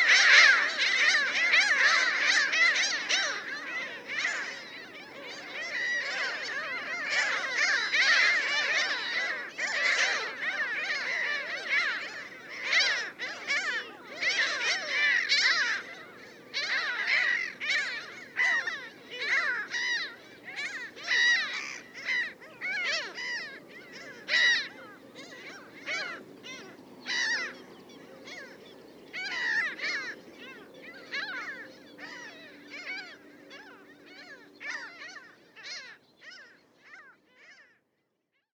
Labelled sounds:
Mediterranean Gull (Ichthyaetus melanocephalus)
- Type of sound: flight call